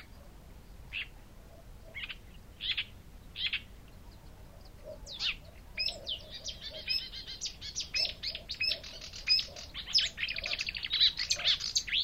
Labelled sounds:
Marsh Warbler (Acrocephalus palustris)
- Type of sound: song